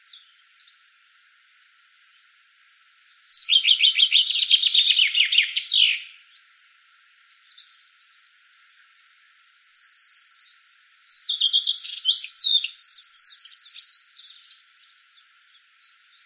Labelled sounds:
Common Redstart (Phoenicurus phoenicurus)